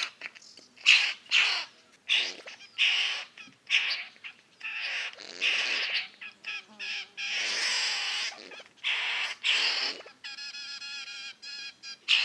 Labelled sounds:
Spotted Bowerbird (Chlamydera maculata)